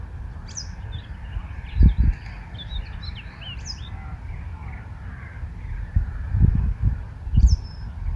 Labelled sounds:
Western Yellow Wagtail (Motacilla flava)
- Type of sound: call
- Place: Mortsel Cantincrode (near Mortsel), Antwerp, Flanders, Belgium
- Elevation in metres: 10
- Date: 2020-05-09